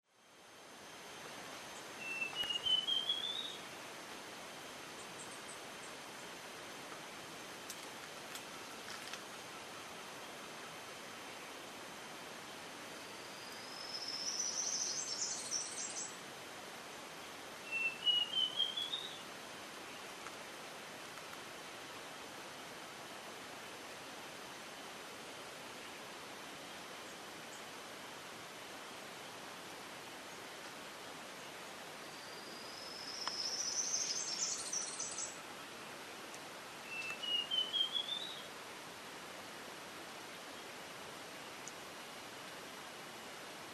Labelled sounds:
Northern Chestnut-tailed Antbird (Sciaphylax castanea)
- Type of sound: song
- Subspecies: castanea
- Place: Las Orquídeas - Nangaritza, Zamora Chinchipe (Tepuy 1), Ecuador
- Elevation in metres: 1400
- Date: 2014-07-15 08:30